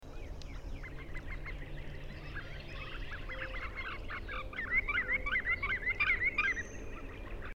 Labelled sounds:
Greater Yellowlegs (Tringa melanoleuca)
- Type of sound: call, song
- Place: Lake Cormorant, DeSoto County, Mississippi, United States
- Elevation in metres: 60
- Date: 2016-03-29 07:30
- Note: Large group of GRYL mixed in with PESA, LESA, WISN, LEYL, BWTE, and NSHO. One individual began to make a vocalization I hadn't heard before. Upon review it appears to be a breeding vocalization and likely not normally used in such low latitudes